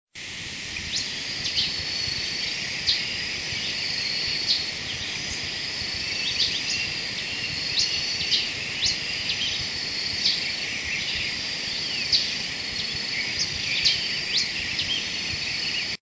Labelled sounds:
Red Pileated Finch (Coryphospingus cucullatus)
- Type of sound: song
- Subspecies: rubescens
- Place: Sendero Chachí, Parque Provincial Moconá, Misiones, Argentina